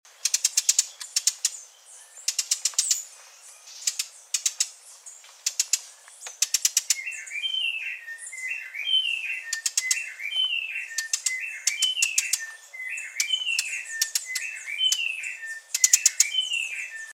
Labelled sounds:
Grey-breasted Wood Wren (Henicorhina leucophrys)
- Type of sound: alarm call
- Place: Cerro Chucanti, Darien Province, Panama
- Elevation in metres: 1200
- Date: 2005-06-16
- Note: second bird sings after 6 seconds